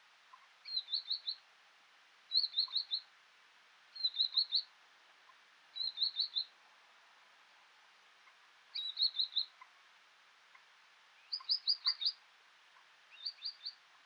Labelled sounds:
Green Sandpiper (Tringa ochropus)
- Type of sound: flight call